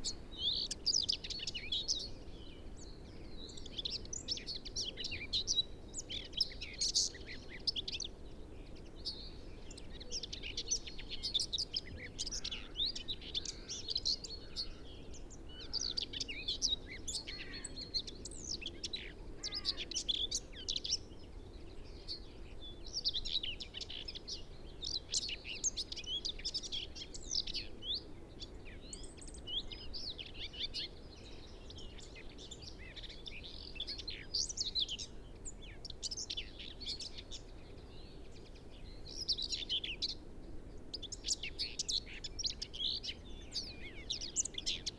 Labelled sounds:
Common Whitethroat (Curruca communis)